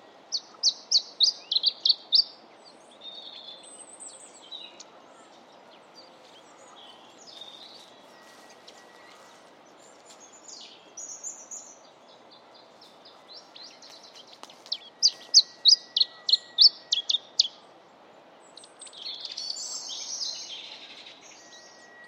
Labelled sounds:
Iberian Chiffchaff (Phylloscopus ibericus)
- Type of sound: subsong